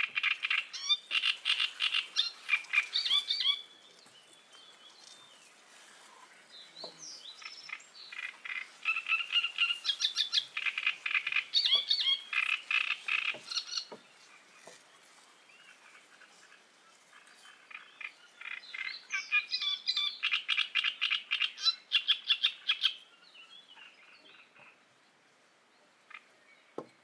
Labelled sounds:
Great Reed Warbler (Acrocephalus arundinaceus)
- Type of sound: song